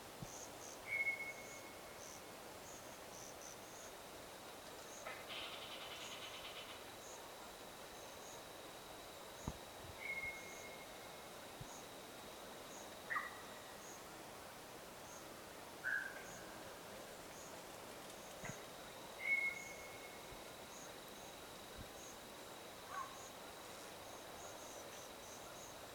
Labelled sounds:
Yellow-breasted Chat (Icteria virens)
- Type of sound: call